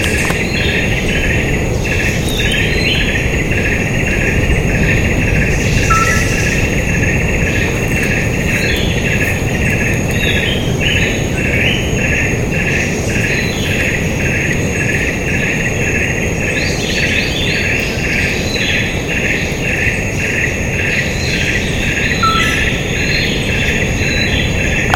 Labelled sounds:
Greater Racket-tailed Drongo (Dicrurus paradiseus)
- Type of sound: call
- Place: Alas Purwo National Park, Indonesia
- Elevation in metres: 5
- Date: 2016-09-04 10:00